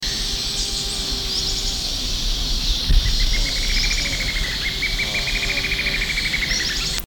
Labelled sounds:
Bahia Antwren (Herpsilochmus pileatus)
- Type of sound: song
- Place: Bahia; Fazenda Bom Jesus, near Una, Brazil
- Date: 2004-02-06